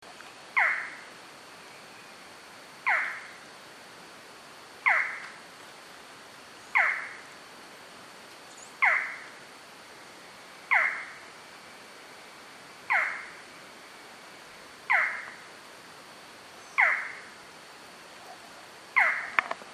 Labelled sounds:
Barred Forest Falcon (Micrastur ruficollis)
- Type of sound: song
- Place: Porto Estrela, Mato Grosso, Brazil
- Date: 2017-07-22 07:00